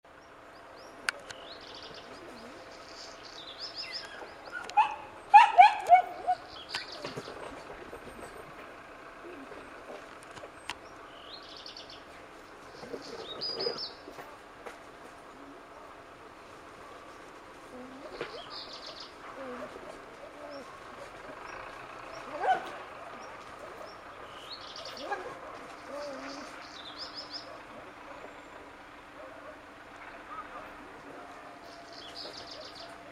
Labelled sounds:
Black Redstart (Phoenicurus ochruros)
- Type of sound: song
- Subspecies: gibraltariensis
- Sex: male
- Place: Toky, Pidvolochys'kyi district, Ternopil's'ka oblast, Ukraine
- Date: 2020-04-22 20:28